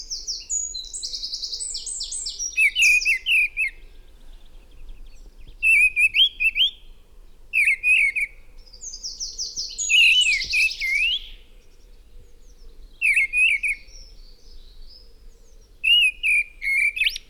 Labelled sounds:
Mistle Thrush (Turdus viscivorus)
- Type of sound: song
- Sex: male
- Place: Ryedale District (near West Lutton), North Yorkshire, England, United Kingdom
- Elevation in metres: 100
- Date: 2012-03-04 07:19
- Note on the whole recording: Mistle thrush soundscape ... not filtered ... parabolic